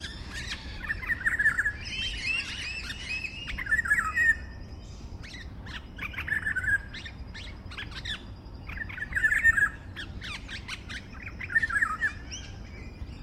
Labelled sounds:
Olive-backed Oriole (Oriolus sagittatus)
- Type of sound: song
- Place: Moggill State Forest, Australia
- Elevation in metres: 200
- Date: 2011-08-04